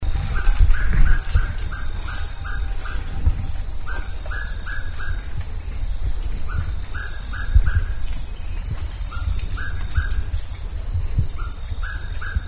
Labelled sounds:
Blackish Tapaculo (Scytalopus latrans)
- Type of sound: song
- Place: San Bernardo (Cundinamarca), Colombia
- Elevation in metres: 2500
- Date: 2008-08-03